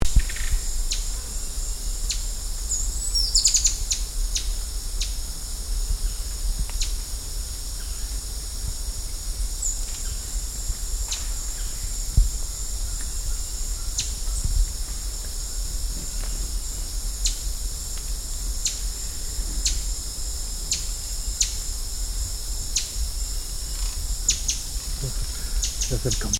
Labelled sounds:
Fiery Topaz (Topaza pyra)
- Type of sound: call
- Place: Shiripuno Amazon Lodge, Huaorani reserve, border of Orellana and Pastaza, Ecuador
- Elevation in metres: 210
- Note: They like to feed on red flowers of epyphyte plants of the genera Marcgravia. Trip report: